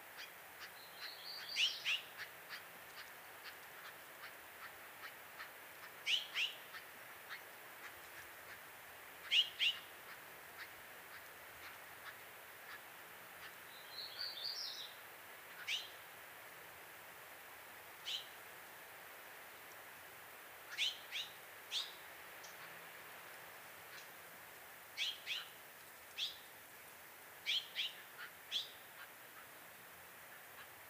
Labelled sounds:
Mexican Jay (Aphelocoma wollweberi)